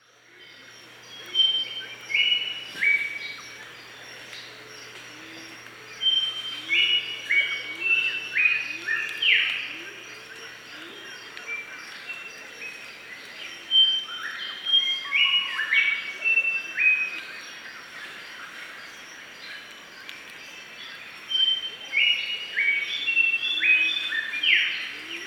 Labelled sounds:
Grey Whistler (Pachycephala simplex)
- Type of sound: song
- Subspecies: peninsulae
- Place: Daintree National Park (near Kimberley), Queensland, Australia
- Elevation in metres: 160
- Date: 2013-12-01 06:30